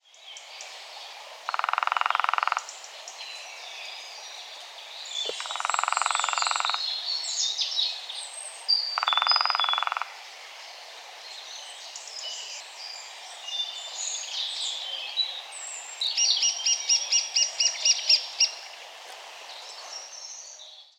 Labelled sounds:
Lesser Spotted Woodpecker (Dryobates minor)
- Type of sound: call, drumming
- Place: Parigné-l'Évêque, Sarthe, Pays de la Loire, France
- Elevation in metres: 90
- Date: 2024-02-17 15:00